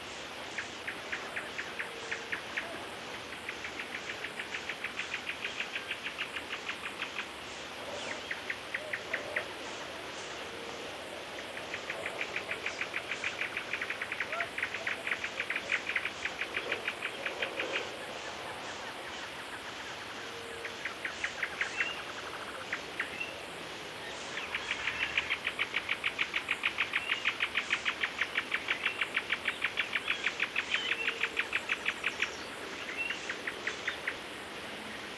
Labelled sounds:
Serra Antwren (Formicivora serrana)
- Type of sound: song
- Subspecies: littoralis
- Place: Praia de Massambaba, Araruama, Rio de Janeiro, Brazil
- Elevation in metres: 5
- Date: 1997-02-10 6:30
- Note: DCB 154-2